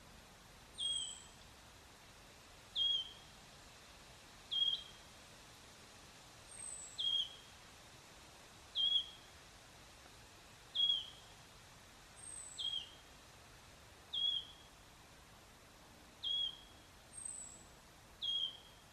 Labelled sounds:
Wood Warbler (Phylloscopus sibilatrix)
- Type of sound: call